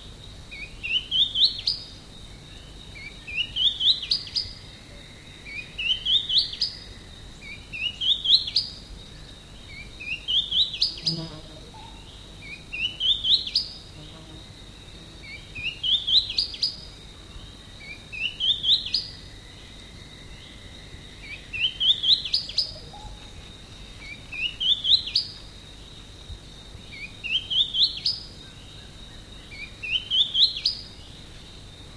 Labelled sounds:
Grey-throated Leaftosser (Sclerurus albigularis)
- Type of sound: song